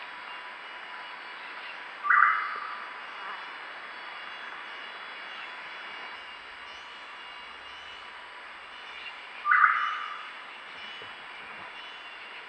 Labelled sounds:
Black-capped Tinamou (Crypturellus atrocapillus)
- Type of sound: call, song
- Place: Extrema, Bolivia
- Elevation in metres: 260
- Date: 2022-09-24 16:02
- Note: intermezzo 30 seconds shortened